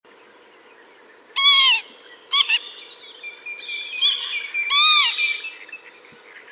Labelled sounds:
Northern Lapwing (Vanellus vanellus)
- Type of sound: alarm call, call
- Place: Kvelia, Lierne, Trøndelag, Norway
- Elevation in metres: 320
- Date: 2020-06-21 23:15